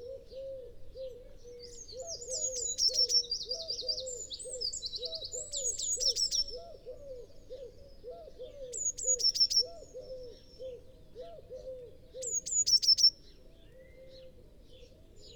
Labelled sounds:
Eurasian Blue Tit (Cyanistes caeruleus)
- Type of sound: call